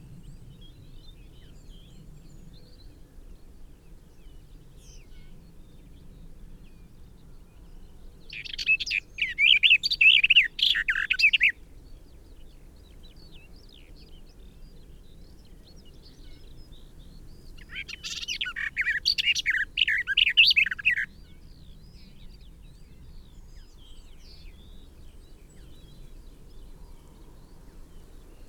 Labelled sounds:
Garden Warbler (Sylvia borin)
- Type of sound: song